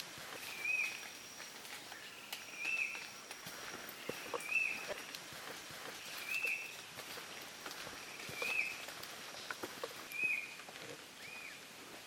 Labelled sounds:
Spot-winged Antshrike (Pygiptila stellaris)
- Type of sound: call, duet
- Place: Feliz Natal, Fazenda Bahia, Mato Grosso, Brazil
- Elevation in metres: 360
- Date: 2023-02-22 9:01